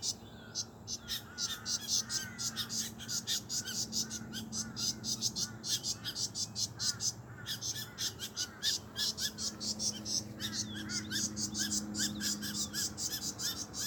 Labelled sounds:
White-browed Scrubwren (Sericornis frontalis)
- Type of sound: alarm call